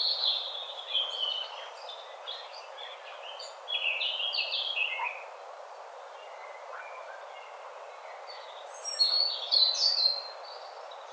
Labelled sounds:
European Robin (Erithacus rubecula)
- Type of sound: song